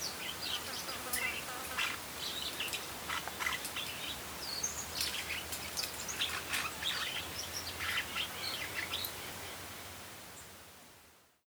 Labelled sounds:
Lark Sparrow (Chondestes grammacus)
- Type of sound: subsong